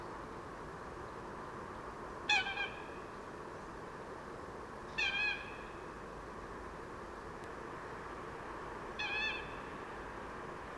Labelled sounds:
Eurasian Coot (Fulica atra)
- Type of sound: nocturnal flight call
- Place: Wendlohstraße (near Hamburg), Hamburg, Germany
- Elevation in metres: 10
- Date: 2021-04-20 23:00